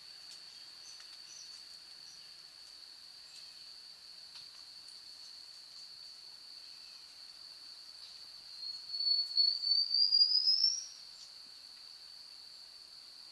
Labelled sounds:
Prairie Warbler (Setophaga discolor)
- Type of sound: song